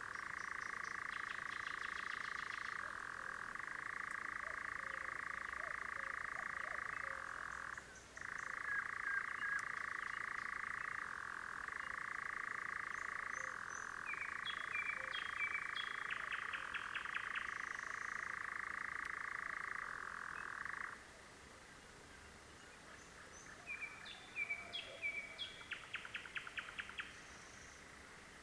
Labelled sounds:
European Nightjar (Caprimulgus europaeus)